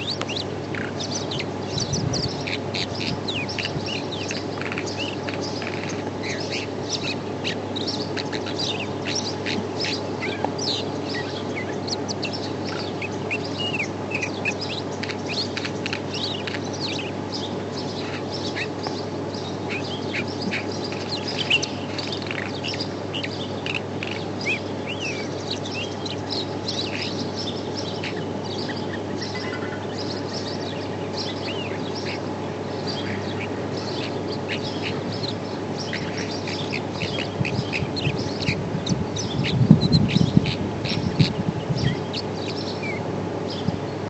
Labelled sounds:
Hooded Wheatear (Oenanthe monacha)
- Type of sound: song